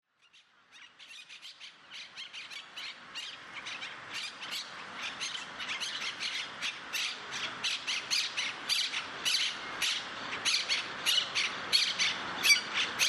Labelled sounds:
Monk Parakeet (Myiopsitta monachus)
- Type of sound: alarm call, call, song
- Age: adult
- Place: Parque El Retiro, Madrid, Spain
- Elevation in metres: 650
- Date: 2021-09-22 09:30